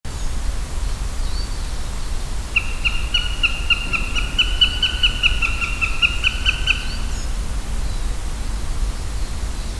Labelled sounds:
Northern Goshawk (Accipiter gentilis)
- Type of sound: call
- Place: Norfolk, England, United Kingdom
- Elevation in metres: 0
- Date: 2021-03-09 12:00
- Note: Recorder left for 24 hours hidden in undergrowth with tie-clip mic attached to plant stem to avoid disturbance. Part of a series of clips from the same day. Habitat was small conifer plantation with shrub and bracken undergrowth. Some slight background aircraft noise